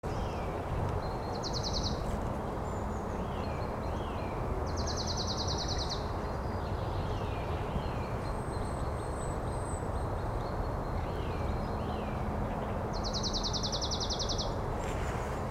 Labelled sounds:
Marsh Tit (Poecile palustris)
- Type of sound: song
- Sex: male
- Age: adult
- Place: Cheboksary, Gorod Cheboksary, Chuvashia, Russian Federation
- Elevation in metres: 180
- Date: 2020-04-15 10:30